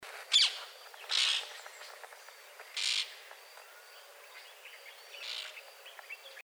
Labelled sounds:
Rose-ringed Parakeet (Psittacula krameri)
- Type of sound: call, flight call
- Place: Coagri, Quinhámel, Biombo, Guinea-Bissau
- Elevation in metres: 10
- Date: 2019-03-10 07:00